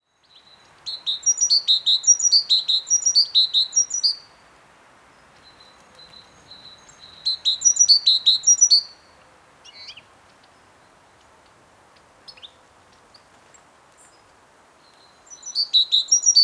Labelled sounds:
Great Tit (Parus major)
- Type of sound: song
- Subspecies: major
- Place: Lescure-d'Albigeois, Tarn, Occitanie, France
- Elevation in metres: 260
- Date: 2017-02-20 13:20